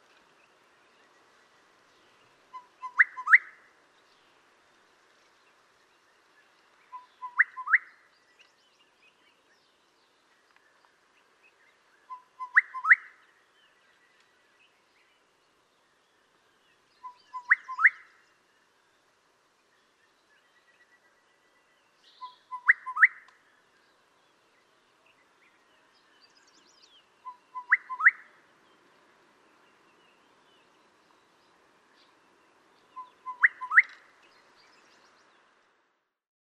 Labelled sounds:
Gorgeous Bushshrike (Telophorus viridis)
- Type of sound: song